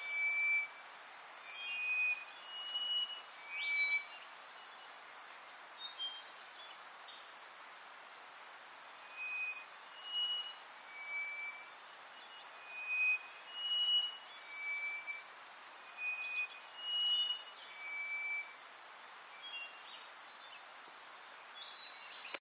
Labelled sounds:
Chestnut-breasted Wren (Cyphorhinus thoracicus)
- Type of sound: song